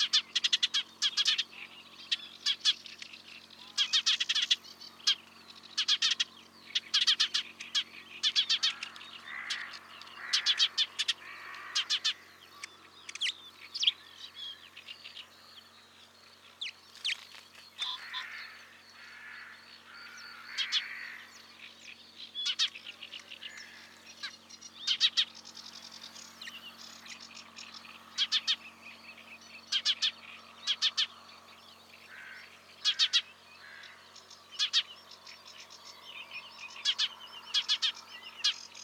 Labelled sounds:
Eurasian Tree Sparrow (Passer montanus)
- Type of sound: call